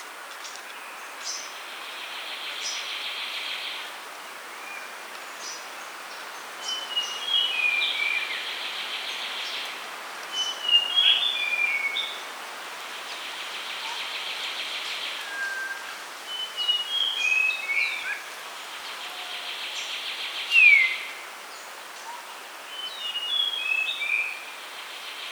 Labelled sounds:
Olive-flanked Ground Robin (Cossypha anomala)
- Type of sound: song